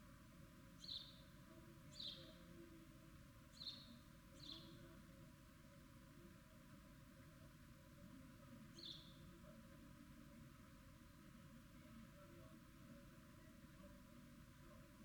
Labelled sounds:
House Sparrow (Passer domesticus)